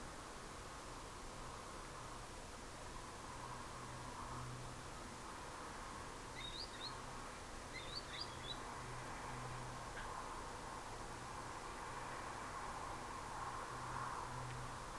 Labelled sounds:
Green Sandpiper (Tringa ochropus)
- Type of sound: nocturnal flight call
- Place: Minnertsga, Waadhoeke, Friesland, Netherlands
- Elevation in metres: 0
- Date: 2022-08-10 04:30